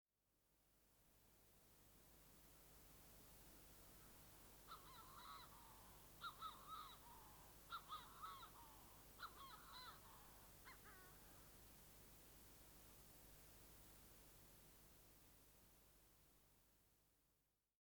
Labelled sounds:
Manx Shearwater (Puffinus puffinus)
- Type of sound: nocturnal flight call
- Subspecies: puffinus
- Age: adult
- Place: Rùm, Highland Council, Scotland, United Kingdom
- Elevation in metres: 10
- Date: 2021-07-14 01:21